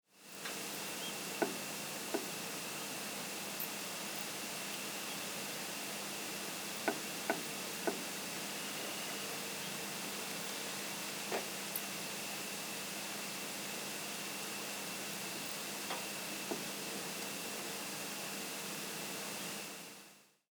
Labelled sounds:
Little Ringed Plover (Charadrius dubius)
- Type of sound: nocturnal flight call
- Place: Cordes-sur-Ciel, Tarn, Occitanie, France
- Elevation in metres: 280
- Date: 2022-08-17 11:30
- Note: High-pass filtered. d100 + em172